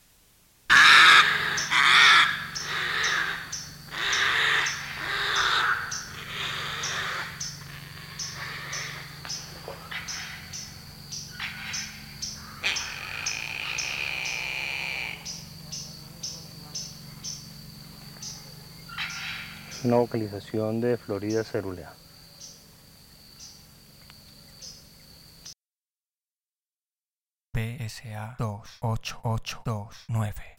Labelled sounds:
Little Blue Heron (Egretta caerulea)
- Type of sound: song
- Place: Resguardo Unificado Selva de Matavén, Cumaribo, Vichada, Colombia
- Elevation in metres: 220